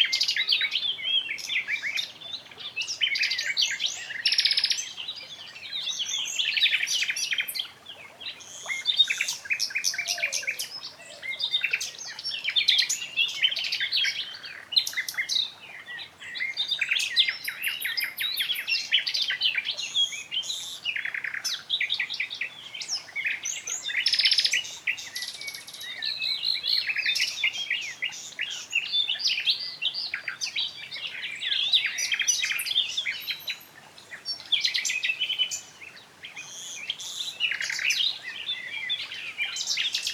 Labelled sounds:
Common Nightingale (Luscinia megarhynchos)
- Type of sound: song